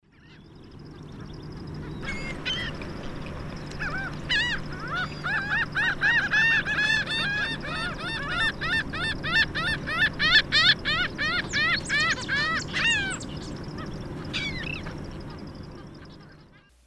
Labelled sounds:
Laughing Gull (Leucophaeus atricilla)
- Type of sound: calls
- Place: Manabí: Pedernales, Ecuador
- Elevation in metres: 30
- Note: Moore et al. 2013: Bird Sounds of Ecuador DVD Group on the ground and in flight